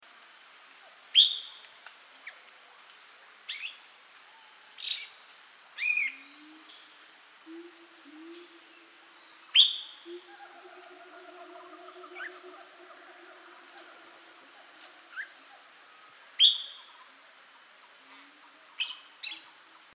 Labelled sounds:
Black-and-white Bulbul (Microtarsus melanoleucos)
- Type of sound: call
- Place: Taman Negara: Merapoh entrance road, Pahang, Malaysia
- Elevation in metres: 180
- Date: 2016-08-23 13:53
- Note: Several birds present. Unsure of sex of bird(s) calling